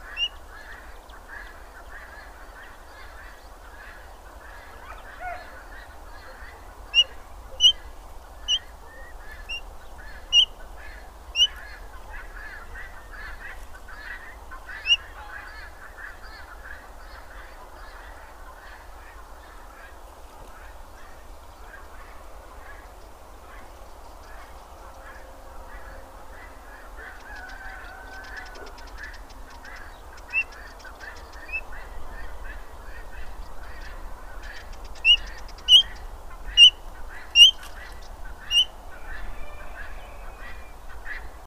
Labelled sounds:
Black-winged Kite (Elanus caeruleus)